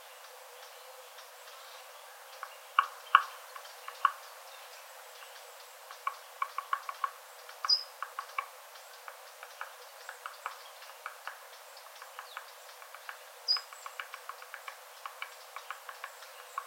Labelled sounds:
Great Spotted Woodpecker (Dendrocopos major)
- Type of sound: drumming
- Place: Bobingen / Schwettinger -in Bayern, Germany
- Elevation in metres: 516
- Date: 2018-09-06